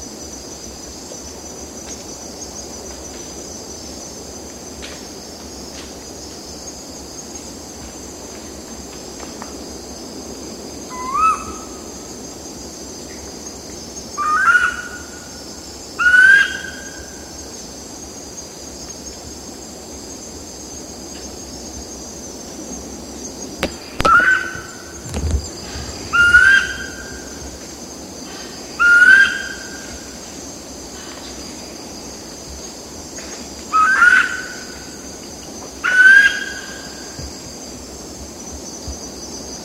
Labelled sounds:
Pacific Koel (Eudynamys orientalis)